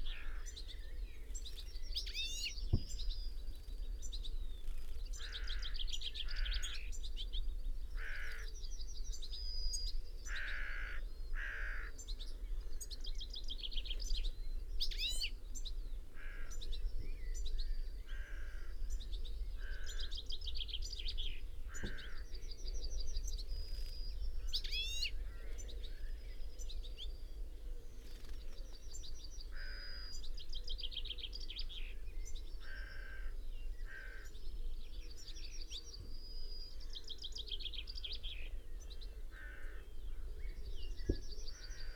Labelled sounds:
European Goldfinch (Carduelis carduelis)